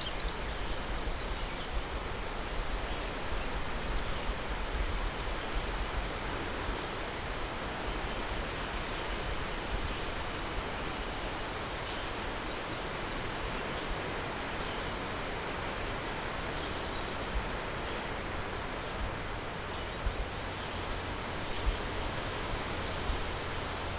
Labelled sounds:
American Redstart (Setophaga ruticilla)
- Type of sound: song